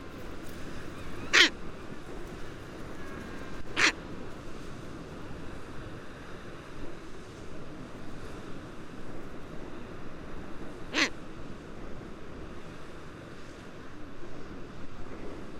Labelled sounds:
Chilean Skua (Stercorarius chilensis)
- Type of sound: call